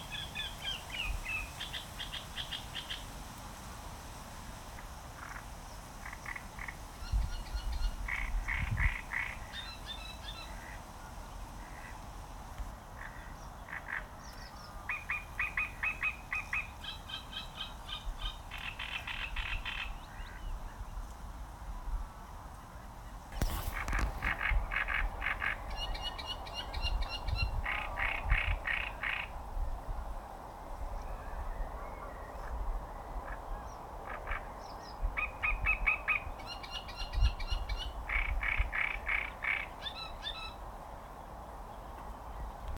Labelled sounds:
Great Reed Warbler (Acrocephalus arundinaceus)
- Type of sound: song